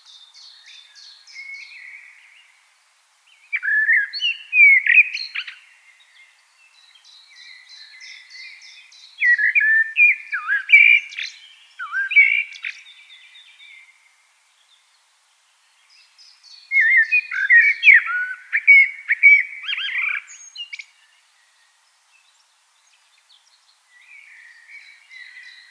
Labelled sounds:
Common Blackbird (Turdus merula)
- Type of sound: song